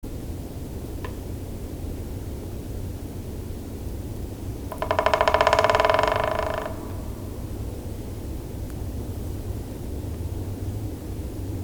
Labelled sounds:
White-backed Woodpecker (Dendrocopos leucotos)
- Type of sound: drumming
- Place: Cheboksary, gorod Cheboksary, Республика Чувашская - Чувашия, Russian Federation
- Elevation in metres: 190
- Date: 2014-03-23 10:30